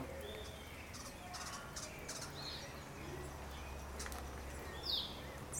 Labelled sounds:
Garden Emerald (Chlorostilbon assimilis)
- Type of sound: call
- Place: Near San Vito, Costa Rica
- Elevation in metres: 1000
- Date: 2018-03-05 13:30
- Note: The recorder was on when this bird came in fed at some flowers and then left